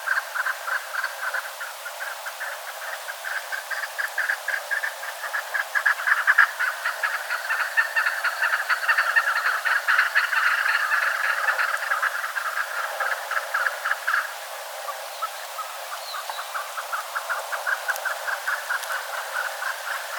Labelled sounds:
Chukar Partridge (Alectoris chukar)
- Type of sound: call